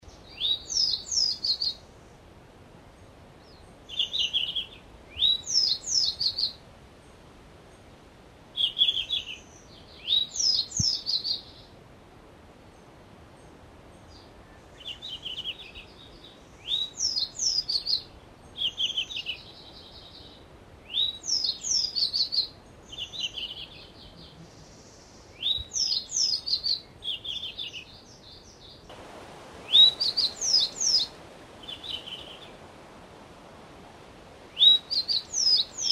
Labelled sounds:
Grey Bunting (Emberiza variabilis)
- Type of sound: song
- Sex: male
- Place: Yuzhno-Sakhalinsk, Gorod Yuzhno-Sakhalinsk, Sakhalin Oblast, Russian Federation
- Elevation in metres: 300
- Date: 2013-07-12 13:30